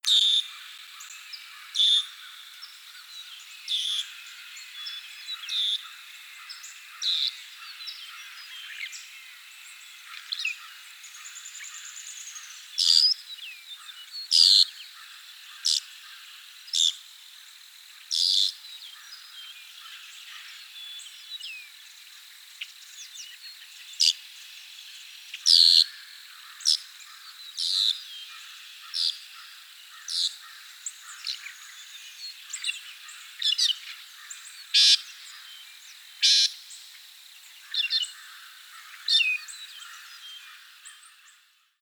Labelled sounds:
Loggerhead Shrike (Lanius ludovicianus)
- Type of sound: song
- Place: Saucier propery, Plaucheville, Avoyelles Parish, Louisiana, United States
- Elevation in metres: 10
- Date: 2017-12-21 08:40
- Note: Field Number: LA2017 JRS 52